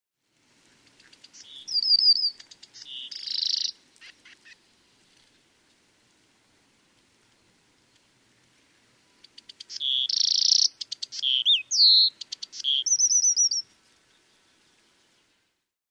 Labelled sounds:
Grass Wren (Cistothorus platensis)
- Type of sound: song
- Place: Parque Nacional Natural Chingaza, Cundinamarca, Colombia
- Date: 2021-11-25 10:30